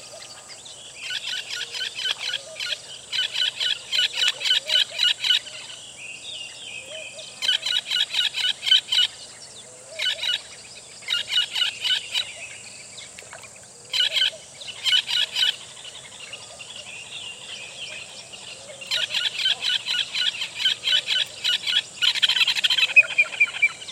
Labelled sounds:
Red-billed Buffalo Weaver (Bubalornis niger)
- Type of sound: song